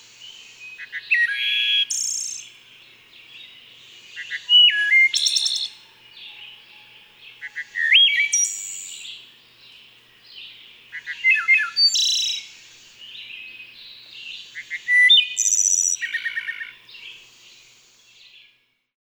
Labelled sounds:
Wood Thrush (Hylocichla mustelina)
- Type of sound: dawn song